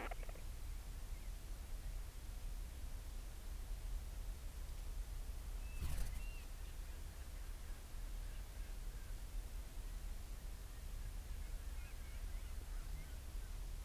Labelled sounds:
European Storm Petrel (Hydrobates pelagicus)